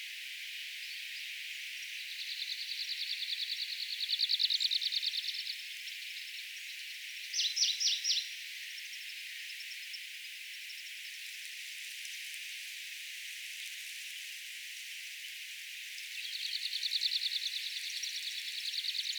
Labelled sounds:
Dusky Warbler (Phylloscopus fuscatus)
- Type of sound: song